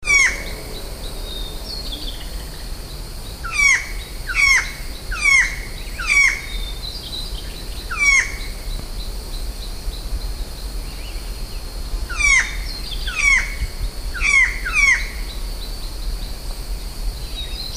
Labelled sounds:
Spotted Nutcracker (Nucifraga caryocatactes)
- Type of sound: call
- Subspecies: owstoni
- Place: Yushan National Park, Taiwan
- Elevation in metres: 2500
- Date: 2010-06-10